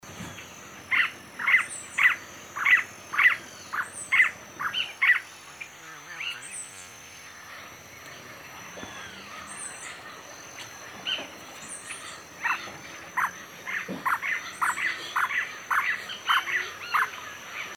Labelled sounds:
Rio Branco Antbird (Cercomacra carbonaria)
- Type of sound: call
- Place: Ilha do Aliança, Rio Branco, Parque Nacional do Viruá, Caracaraí, Roraima, Brazil
- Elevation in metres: 40
- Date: 2010-07-28 06:00